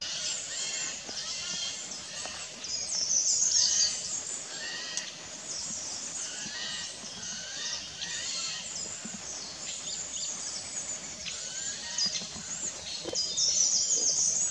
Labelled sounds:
Eurasian Jay (Garrulus glandarius)
- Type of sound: alarm call
- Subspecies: cervicalis
- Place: Bouafrane, Jijel Province, Algeria
- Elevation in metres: 950
- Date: 2018-06-02 07:53